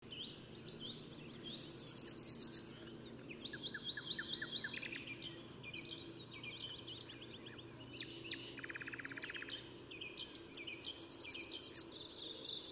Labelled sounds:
Yellowhammer (Emberiza citrinella)
- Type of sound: song
- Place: Cudrefin VD, Switzerland
- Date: 2007-04-28